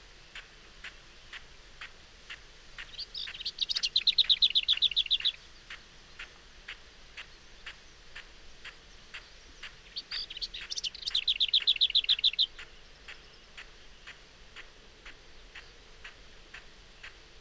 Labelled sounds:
Lesser Whitethroat (Curruca curruca)
- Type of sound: song